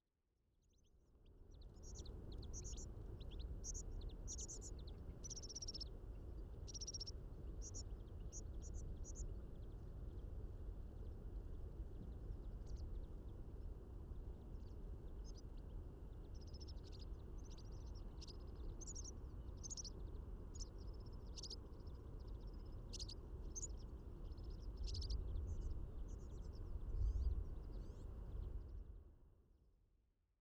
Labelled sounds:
European Serin (Serinus serinus)
- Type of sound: flight call
- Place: Cabo S. Vicente (near Sagres), Vila do Bispo, Faro, Portugal
- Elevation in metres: 70
- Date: 2022-11-12 08:00